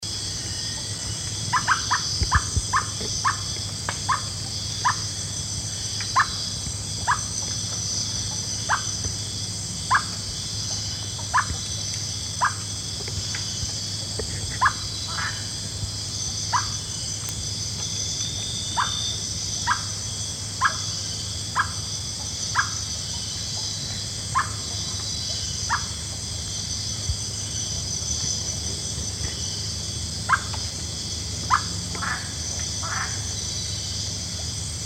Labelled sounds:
Rusty-belted Tapaculo (Liosceles thoracicus)
- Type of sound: call
- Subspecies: erithacus
- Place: Orellana: 'Maxus' road km 37 (27 km SSE Pompeya), Ecuador
- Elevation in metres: 250
- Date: 1994-07-06 14:50